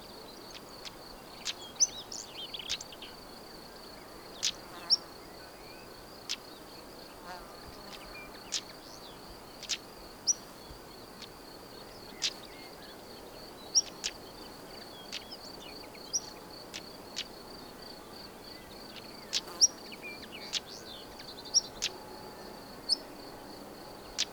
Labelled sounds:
European Stonechat (Saxicola rubicola)
- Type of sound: alarm call